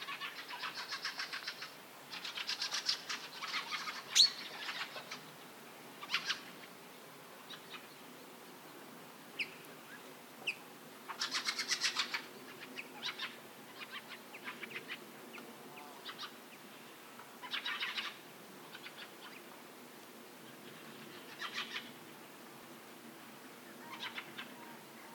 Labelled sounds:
Fieldfare (Turdus pilaris)